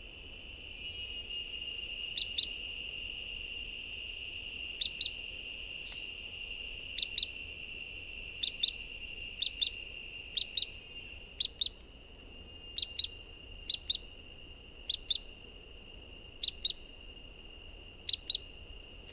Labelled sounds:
Scaled Antbird (Drymophila squamata)
- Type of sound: call